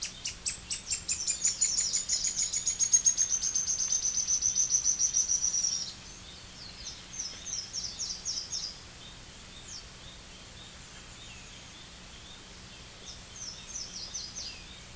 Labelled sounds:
Red-faced Spinetail (Cranioleuca erythrops)
- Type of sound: song
- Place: Parque Regional Barbas-Bremen, Filandia, Quindio. Sector Barbas, Colombia
- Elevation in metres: 1800
- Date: 2009-03-20 06:00